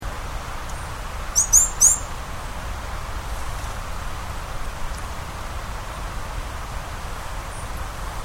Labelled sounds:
Hooded Mountain Tanager (Buthraupis montana)
- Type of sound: call
- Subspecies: cucullata
- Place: La Libertad, Cañar, Ecuador
- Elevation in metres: 3000
- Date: 2002-08-10 13:15